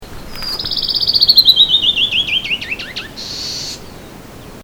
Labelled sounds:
Canyon Wren (Catherpes mexicanus)
- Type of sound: song
- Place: Black Diamond Mines, Antioch, California, United States
- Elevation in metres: 240
- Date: 2012-05-08